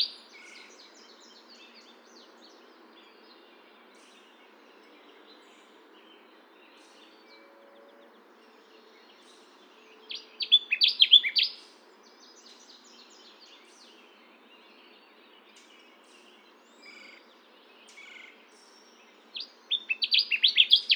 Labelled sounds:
Connecticut Warbler (Oporornis agilis)
- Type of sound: song